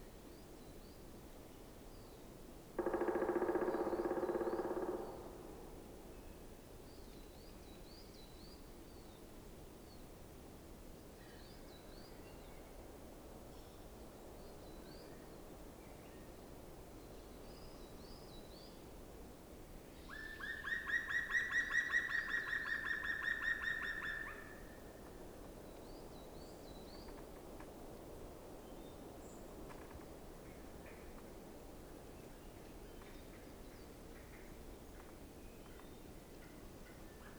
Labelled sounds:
Black Woodpecker (Dryocopus martius)